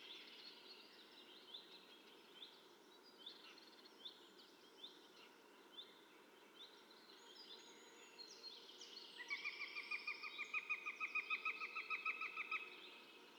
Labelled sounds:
Northern Goshawk (Accipiter gentilis)
- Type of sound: call